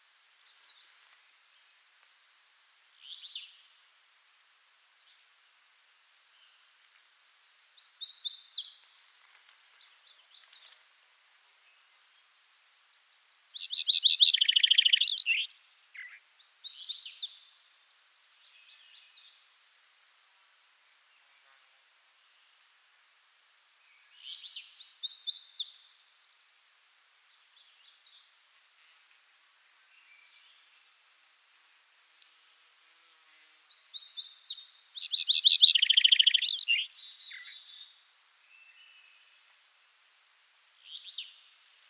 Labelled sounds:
Magnolia Warbler (Setophaga magnolia)
- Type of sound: song